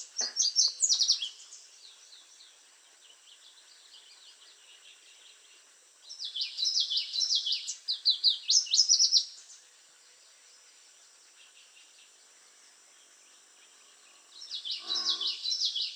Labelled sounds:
Common Yellowthroat (Geothlypis trichas)
- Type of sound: song